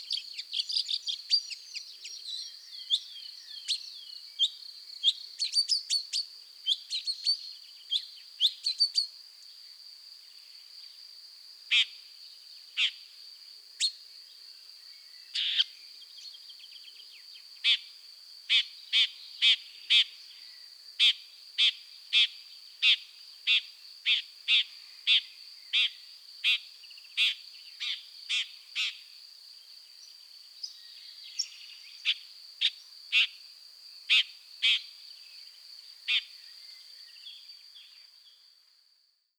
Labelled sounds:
Red-backed Shrike (Lanius collurio)